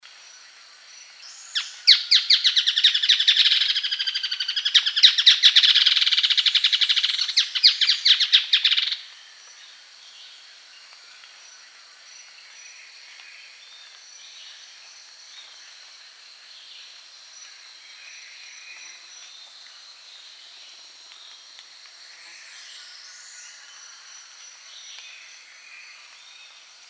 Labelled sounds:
Striated Softtail (Thripophaga macroura)
- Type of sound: duet, song
- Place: Reserva Biológica de Sooretama, ES, Brazil
- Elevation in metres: 60
- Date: 1998-10-30 06:50